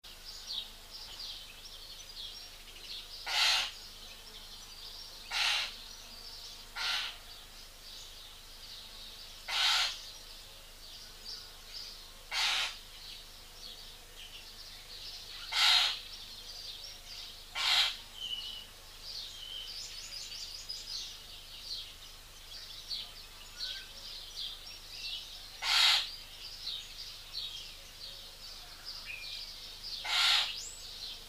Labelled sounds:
Spotless Starling (Sturnus unicolor)
- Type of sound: alarm call, call
- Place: santa maría de la nava, badajoz, extremadura, Spain
- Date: 2016-07-10
- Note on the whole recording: Grabado en el patio de la casa de un pequeño pueblo, donde hay una higuera. un estornino se encuentra en el lugar tranquilamente y vocalizando. De repente, en un lugar más lejano, unos gorriones se agitan por la presencia de un depredador. Al pasar éstos volando a gran velocidad sobre el patio y emitiendo sonidos de alerta el estornino se sobresalta y produce llamadas de alarma